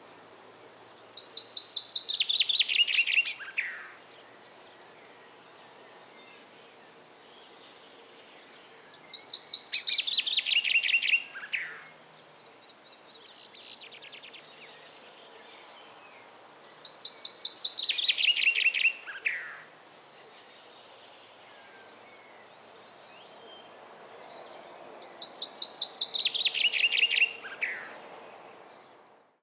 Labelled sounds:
Common Chaffinch (Fringilla coelebs)
- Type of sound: song